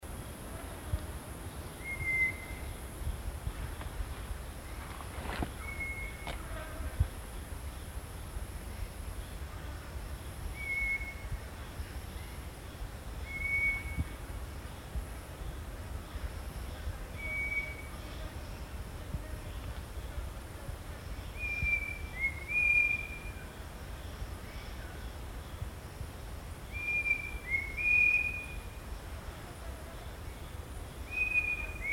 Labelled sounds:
Brush Cuckoo (Cacomantis variolosus)
- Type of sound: song
- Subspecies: addendus
- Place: Solomon Islands Baranaigasi Ridge, Makira, Solomon Islands
- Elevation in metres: 900
- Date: 2006-11-30 08:00